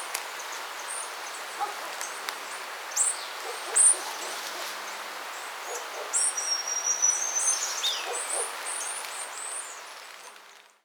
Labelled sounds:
Moustached Brushfinch (Atlapetes albofrenatus)
- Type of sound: call